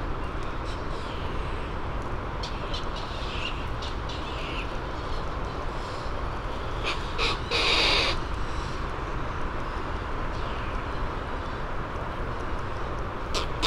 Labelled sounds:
Bonin Petrel (Pterodroma hypoleuca)